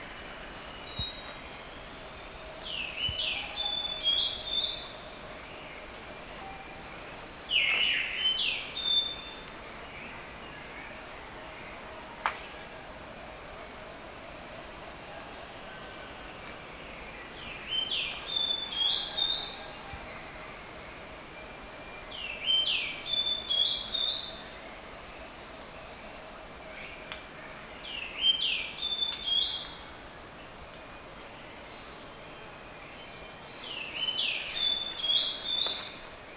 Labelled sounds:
Elegant Tit (Pardaliparus elegans)
- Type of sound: song
- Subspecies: visayanus
- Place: Tabunan, Cebu, Philippines
- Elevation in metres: 500
- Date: 2014-03-20 08:15